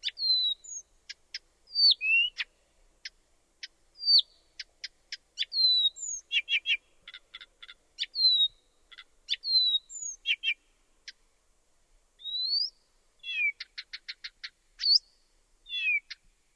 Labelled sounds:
Blyth's Reed Warbler (Acrocephalus dumetorum)
- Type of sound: song